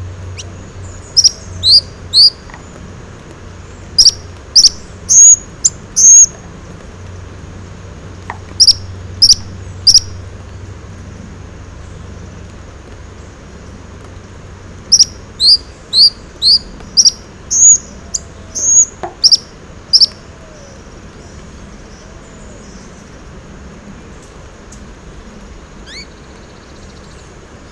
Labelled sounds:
Scaly-breasted Hummingbird (Phaeochroa cuvierii)
- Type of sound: song